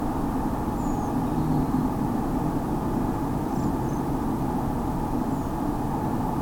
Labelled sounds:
Common Blackbird (Turdus merula)
- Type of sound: flight call, nocturnal flight call
- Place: Great Britain (near Shirley), West Midlands, England, United Kingdom
- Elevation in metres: 130
- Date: 2019-10-29 05:30